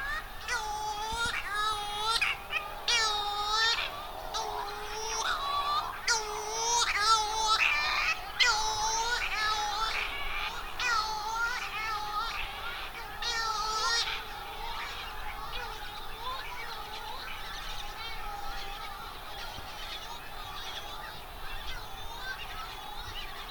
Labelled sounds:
Scopoli's Shearwater (Calonectris diomedea)
- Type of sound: song